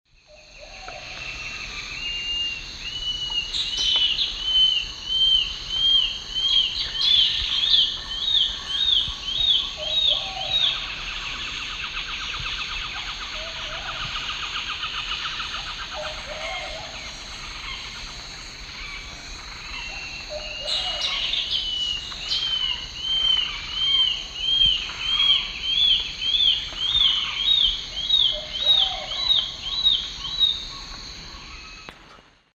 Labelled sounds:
Grey Antwren (Myrmotherula menetriesii)
- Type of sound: song
- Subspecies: pallida
- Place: Orellana: 'Maxus' road km 37 (27 km SSE Pompeya), Ecuador
- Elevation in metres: 275